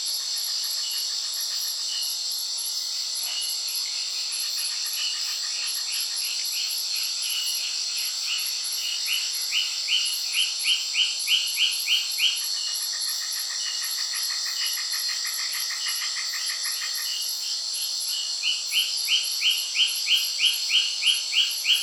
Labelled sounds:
Hylarana laterimaculata
- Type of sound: advertisement call